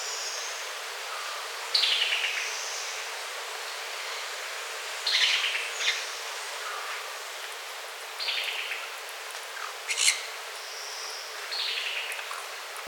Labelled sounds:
Summer Tanager (Piranga rubra)
- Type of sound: call